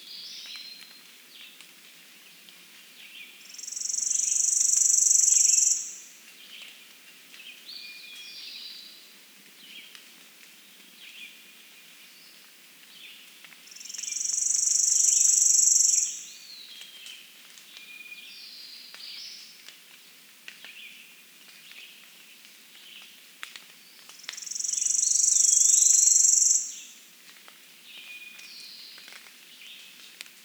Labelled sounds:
Worm-eating Warbler (Helmitheros vermivorum)
- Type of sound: song